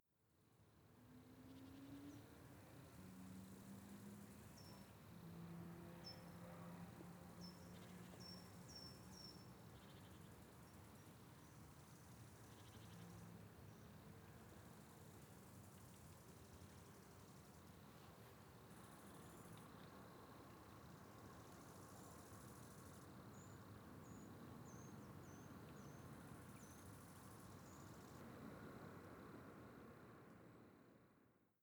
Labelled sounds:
Short-toed Treecreeper (Certhia brachydactyla)
- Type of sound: call
- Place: Naturpark Stromberg-Heuchelberg, Baden-Württemberg, Germany
- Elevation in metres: 280
- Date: 2016-11-01 14:30
- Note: Orchard close to forest